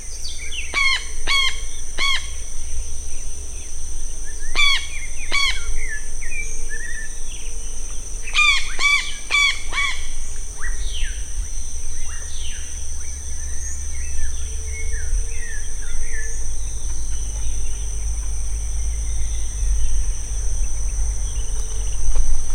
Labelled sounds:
Brown Jay (Psilorhinus morio)
- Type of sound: song